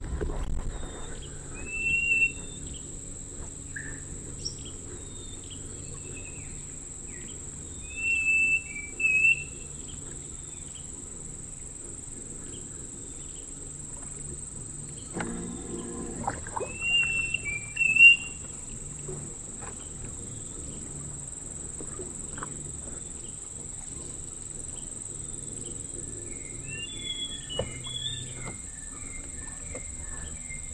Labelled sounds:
Plaintive Cuckoo (Cacomantis merulinus)
- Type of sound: song
- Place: Tenegang tributary, Lower Kinabatangan River, Sabah, Borneo, Malaysia
- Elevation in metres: 10
- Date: 2015-01-11 11:00